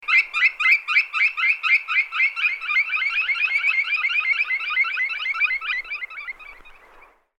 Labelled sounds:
Rufous-bellied Seedsnipe (Attagis gayi)
- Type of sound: call
- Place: Patapampa, Arequipa, Peru
- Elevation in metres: 4800
- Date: 2016-12-13